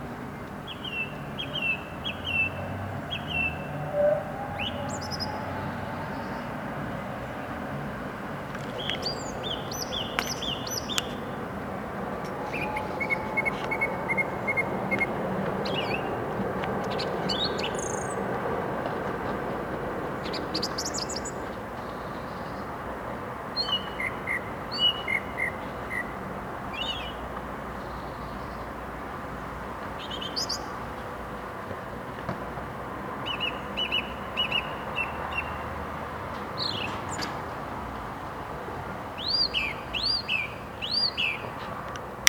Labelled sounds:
Song Thrush (Turdus philomelos)
- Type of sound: song